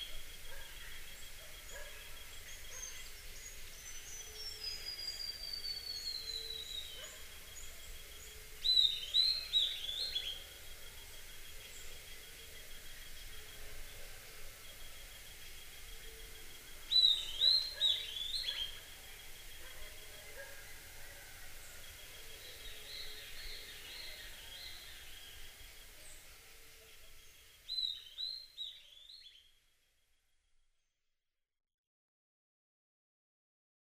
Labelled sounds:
Southern Antpipit (Corythopis delalandi)
- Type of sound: song